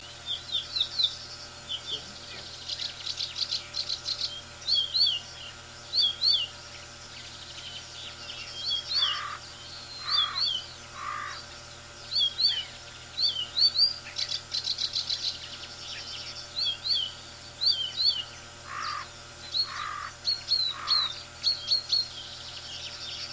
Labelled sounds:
Blyth's Reed Warbler (Acrocephalus dumetorum)
- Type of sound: song
- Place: Borrevannet, Horten, Vestfold, Norway
- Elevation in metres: 10
- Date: 1992-06-02 04:30
- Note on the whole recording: This recording is unmodified and starts about 16 minutes into a ca. 40-minute cassette recording. The habitat was scattered bushes and reeds bordering the lake and directly under overhead electricity cables. The birds song was not typical for the species and at the time there was discussion as to the birds identity although it has later been accepted by the Norwegian rare birds committee (NSKF)